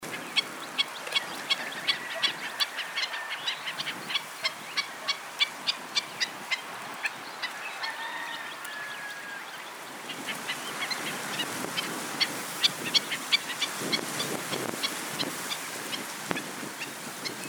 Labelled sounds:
Black-necked Stilt (Himantopus mexicanus)
- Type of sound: call
- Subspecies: knudseni
- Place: Eleele, Kauai County, Hawaii, United States
- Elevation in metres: 10
- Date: 2014-04-08 16:30
- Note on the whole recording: Vocalizations from adults (same as in XC174957) near flightless juveniles that were foraging in shallow pond. Wind. The male was on mic first with more spaced calls, the female was on mic later with the more rapidly-paced series